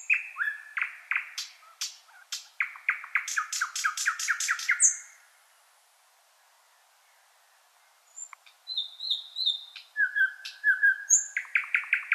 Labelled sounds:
Thrush Nightingale (Luscinia luscinia)
- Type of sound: song